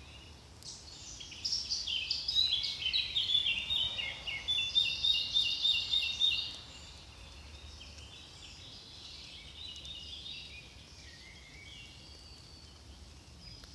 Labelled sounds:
Eurasian Blackcap (Sylvia atricapilla)